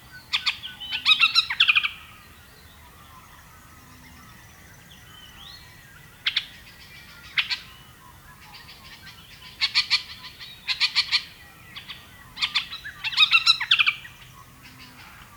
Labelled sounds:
Purple-gaped Honeyeater (Lichenostomus cratitius)